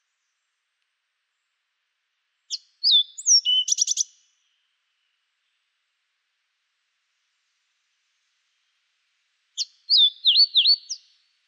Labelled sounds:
Sooty Fox Sparrow (Passerella unalaschcensis)